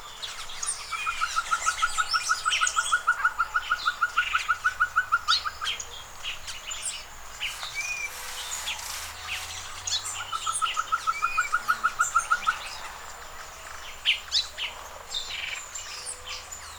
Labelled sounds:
Pacific Pygmy Owl (Glaucidium peruanum)
- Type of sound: song
- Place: Pedro Vicente Maldonado, Pedro Vicente Maldonado, Pichincha, Ecuador
- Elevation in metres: 650
- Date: 2023-11-14 14:00